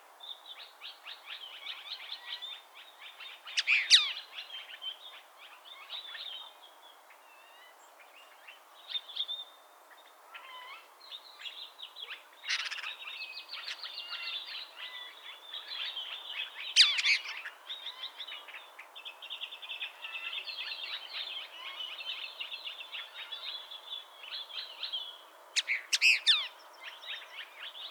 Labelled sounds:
Cassin's Kingbird (Tyrannus vociferans)
- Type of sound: call